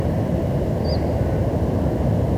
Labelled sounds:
Eurasian Coot (Fulica atra)
- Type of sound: nocturnal flight call
- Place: Baratier, Hautes-Alpes, Provence-Alpes-Côte d'Azur, France
- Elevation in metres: 800
- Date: 2020-08-28 02:21
- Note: thought of Phylloscopus collybita, but sonogramm doesn't well match